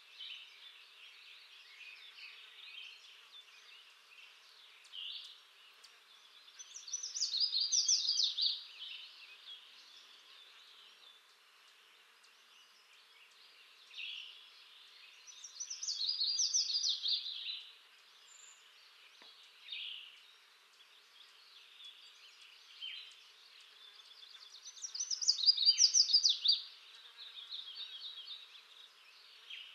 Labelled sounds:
Red-faced Warbler (Cardellina rubrifrons)
- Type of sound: song